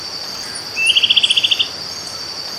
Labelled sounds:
Bran-colored Flycatcher (Myiophobus fasciatus)
- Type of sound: song
- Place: Nerópolis, Goiás-Fundação Paulo de Tarso, Brazil
- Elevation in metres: 850
- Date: 2020-05-20 8:40